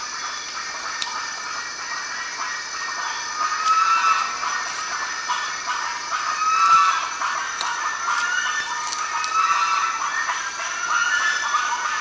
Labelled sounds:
Cauca Guan (Penelope perspicax)
- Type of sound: alarm call